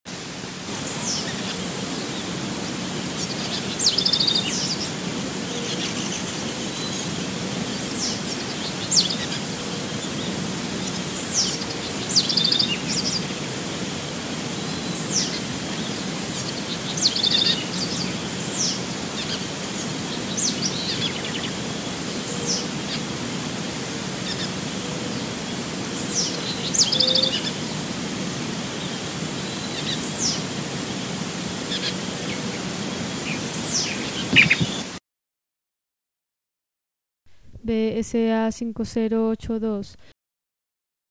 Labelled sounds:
House Wren (Troglodytes aedon)
- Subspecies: aedon
- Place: Isla de Tierra Bomba, Colombia
- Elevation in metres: 100
- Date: 1996-01-08